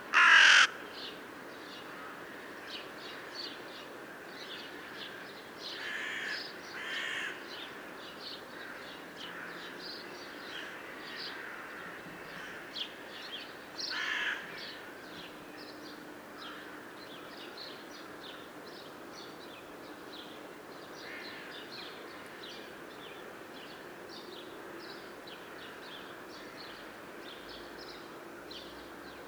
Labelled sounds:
Hooded Crow (Corvus cornix)
- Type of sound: flight call